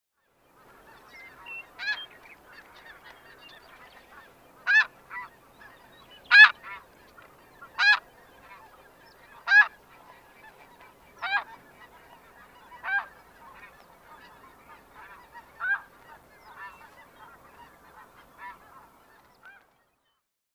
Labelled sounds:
Snow Goose (Anser caerulescens)
- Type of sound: flight call
- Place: Vendel Road, Salton Sea NWR, Brawley, Imperial County, California, United States
- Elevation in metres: -70
- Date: 2018-01-19 11:24
- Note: one in flight over geese flock on field